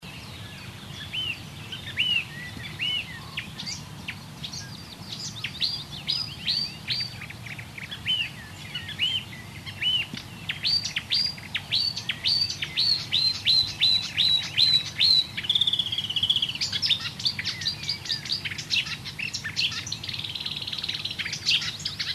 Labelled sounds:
Marsh Warbler (Acrocephalus palustris)
- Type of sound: song
- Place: Porsemosen, Denmark
- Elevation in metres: 10
- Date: 2010-06-05 05:10